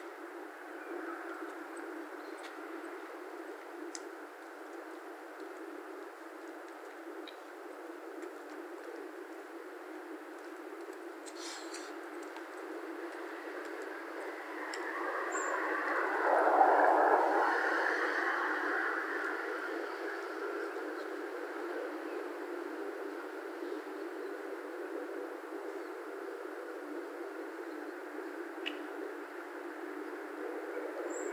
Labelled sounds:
Common Blackbird (Turdus merula)